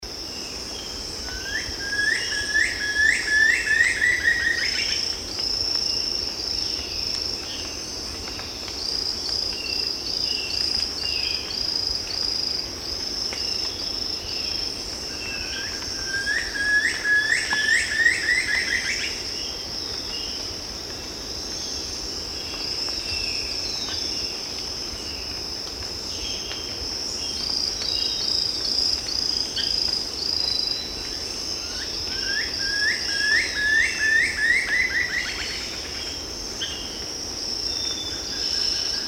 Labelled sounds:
Northern Barred Woodcreeper (Dendrocolaptes sanctithomae)
- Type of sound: song
- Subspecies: sanctithomae
- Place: Pichincha: Río Guaycuyacu, Ecuador
- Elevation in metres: 520
- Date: 2014-03-02 06:10
- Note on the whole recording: In humid-wet forest next to fruit orchard